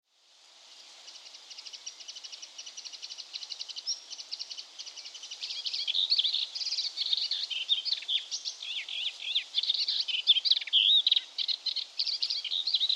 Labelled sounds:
Melodious Warbler (Hippolais polyglotta)
- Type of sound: song
- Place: Alto das Rabadeiras, Forcarei, Galicia, Spain
- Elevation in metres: 700
- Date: 2022-05-01 14:00